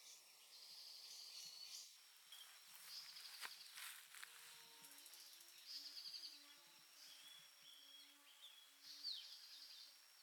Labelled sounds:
Island Thrush (Turdus poliocephalus)
- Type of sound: flight call
- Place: Enfitanna, Vanuatu
- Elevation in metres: 440
- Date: 2020-10-09 09:00